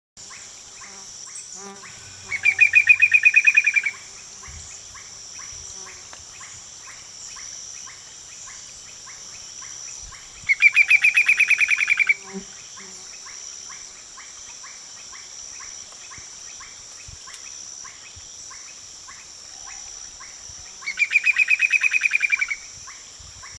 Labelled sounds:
Dusky Antbird (Cercomacroides tyrannina)
- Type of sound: song
- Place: piton de l'Armontabo, French Guiana
- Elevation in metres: 150
- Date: 2006-11-24 16:30